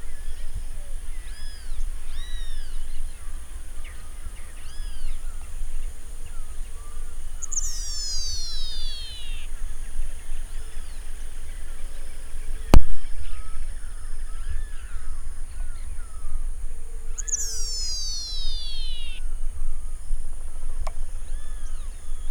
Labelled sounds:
Yellowish Pipit (Anthus lutescens)